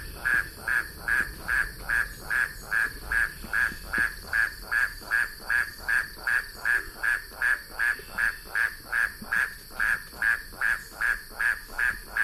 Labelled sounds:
White-striped Forest Rail (Rallicula leucospila)
- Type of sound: call